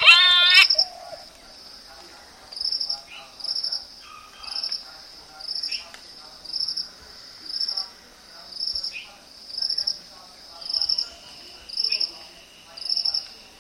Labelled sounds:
Sri Lanka Grey Hornbill (Ocyceros gingalensis)